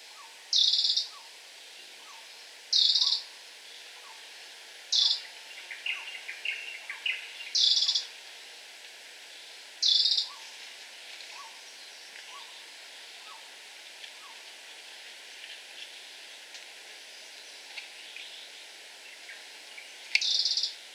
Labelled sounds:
Little Pied Flycatcher (Ficedula westermanni)